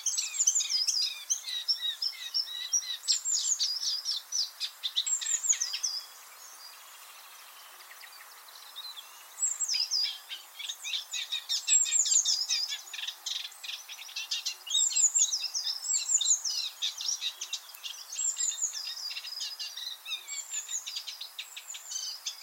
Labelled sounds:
Eurasian Reed Warbler (Acrocephalus scirpaceus)
- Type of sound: song